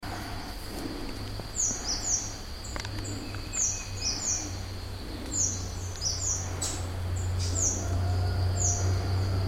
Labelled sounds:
Chestnut-vented Conebill (Conirostrum speciosum)
- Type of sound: song
- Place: Joanópolis, São Paulo, Brazil
- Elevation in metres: 850
- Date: 2014-04-05 06:00